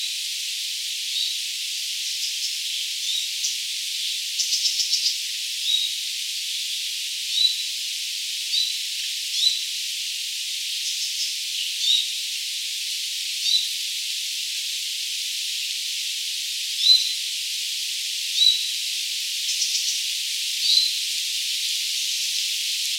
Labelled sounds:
Grey-cheeked Tit-Babbler (Mixornis flavicollis)
- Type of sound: call
- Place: Carita Forest Reserve, Indonesia
- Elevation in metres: 60
- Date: 2023-04-01 16:01